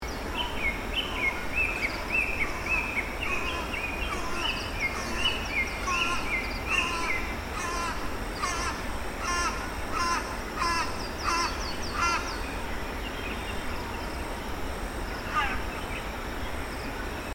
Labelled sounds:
Black-casqued Hornbill (Ceratogymna atrata)
- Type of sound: flight call
- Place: Lobeke National Park, Headquarters, Mambele, Cameroon
- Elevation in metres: 550
- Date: 2019-03-15 08:30
- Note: Same individual as XC492865. Three minutes later